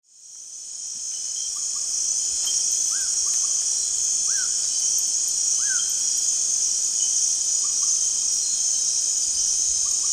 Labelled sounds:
White-winged Potoo (Nyctibius leucopterus)
- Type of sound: call, song
- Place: Sinnamary, route de St Elie, French Guiana
- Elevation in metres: 30
- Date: 2010-09-09
- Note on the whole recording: at dusk, in response to playback (2 birds)